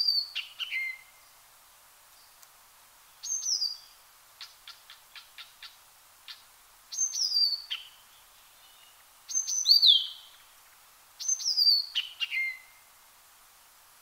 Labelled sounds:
Blyth's Reed Warbler (Acrocephalus dumetorum)